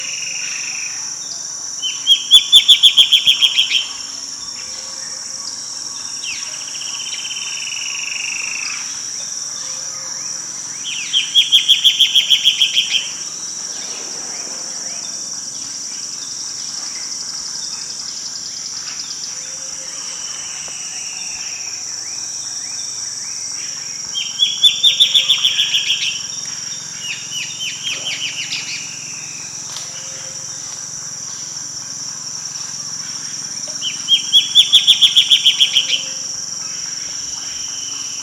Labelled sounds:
Black-chinned Antbird (Hypocnemoides melanopogon)
- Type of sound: song
- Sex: male
- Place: Uarini, State of Amazonas, Brazil
- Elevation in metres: 40
- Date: 2018-04-05 08:00